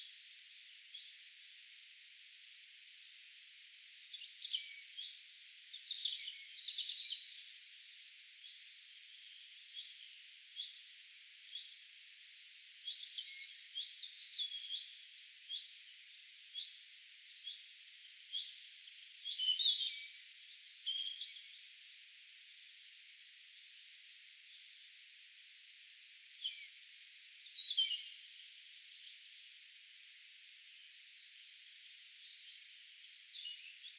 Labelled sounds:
European Robin (Erithacus rubecula)
- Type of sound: song
- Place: Near Neuburg an d. Donau, Germany
- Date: 2015-05-09 13:30